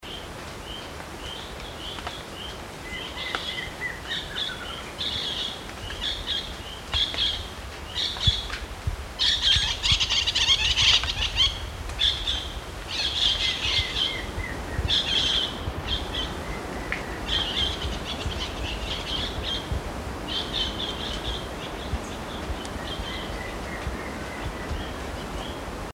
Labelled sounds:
Spot-winged Parrotlet (Touit stictopterus)
- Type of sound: flight call
- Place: Zamora-Chinchipe: Filo de Chumbiriatza, tepui 4.5 km SW Las Orchideas, above "Cabañas Yankuam", Nangaritza Valley, Ecuador
- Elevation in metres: 1550
- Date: 2007-04-03 07:16